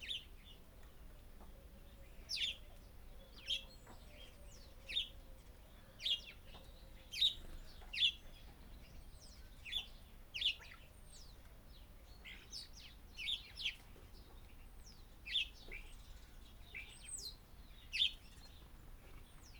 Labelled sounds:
House Sparrow (Passer domesticus)